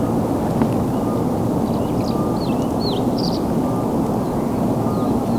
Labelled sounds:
Tree Swallow (Tachycineta bicolor)
- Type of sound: song
- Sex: female, male
- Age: adult
- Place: Sainte-Dorothée Woods (near Laval), Laval, Québec, Canada
- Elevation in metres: 40
- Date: 2024-04-17 08:00
- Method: in the hand